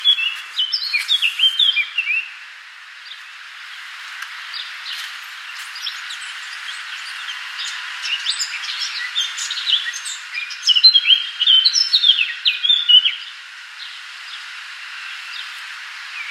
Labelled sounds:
Eurasian Blackcap (Sylvia atricapilla)
- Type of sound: song
- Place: Chania, Crete, Crete Region, Greece
- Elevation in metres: 10
- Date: 2018-04-13 11:20